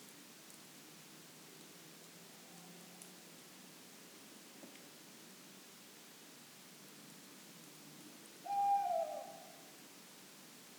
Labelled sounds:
Tawny Owl (Strix aluco)
- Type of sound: song